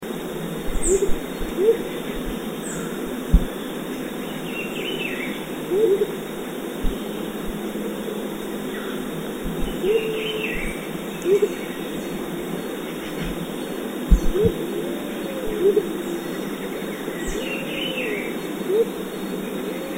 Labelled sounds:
Amazonian Motmot (Momotus momota)
- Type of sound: call
- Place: Três Lagoas, Mato Grosso do Sul, Brazil
- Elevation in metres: 320
- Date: 2011-08-16 06:30
- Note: Casa da Floresta - FNJV 29705